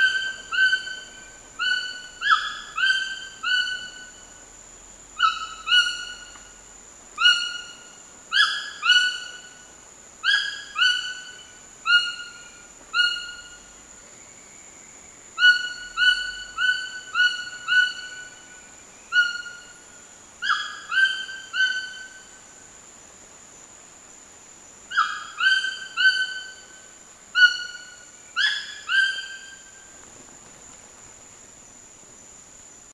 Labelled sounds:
White-throated Toucan (Ramphastos tucanus)
- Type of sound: song